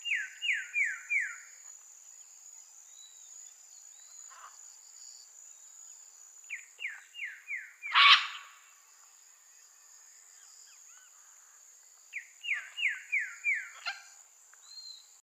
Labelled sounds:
Blue-grey Saltator (Saltator coerulescens)
- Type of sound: song